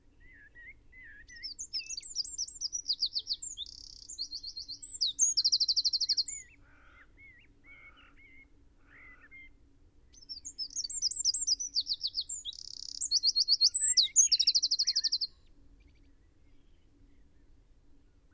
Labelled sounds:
Eurasian Wren (Troglodytes troglodytes)
- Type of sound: song
- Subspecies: troglodytes
- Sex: male
- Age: adult
- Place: Great Britain (near Helperthorpe), North Yorkshire, England, United Kingdom
- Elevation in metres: 80
- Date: 2020-03-31 06:20
- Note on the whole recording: Wren song ... dpa 4060s in parabolic to MixPre3 ... not filtered ... background noise